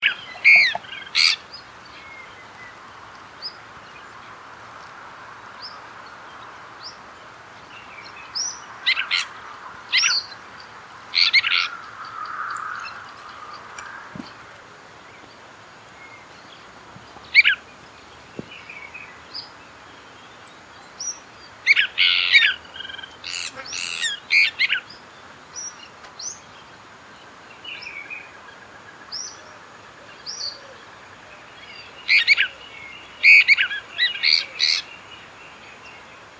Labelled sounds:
Swainson's Flycatcher (Myiarchus swainsoni)
- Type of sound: song
- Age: adult
- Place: Setor Samambaia, mata seca, perto da UFG-Agronomia, Goiânia-Goiás, Brazil
- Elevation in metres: 750
- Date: 2020-08-30 8:50